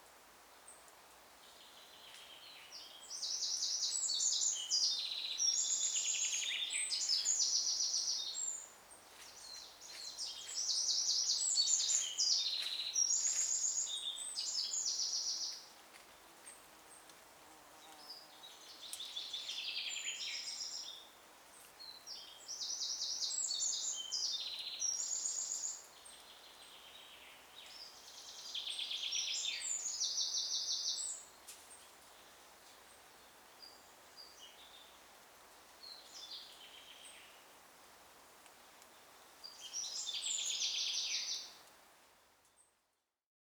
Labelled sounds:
Eurasian Wren (Troglodytes troglodytes)
- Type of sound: song